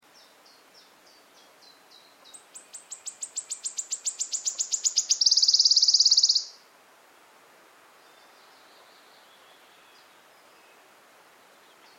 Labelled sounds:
Wood Warbler (Phylloscopus sibilatrix)
- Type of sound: call, song
- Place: Skaret, Lindås, Hordaland, Norway
- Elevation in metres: 100
- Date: 2014-05-14 12:30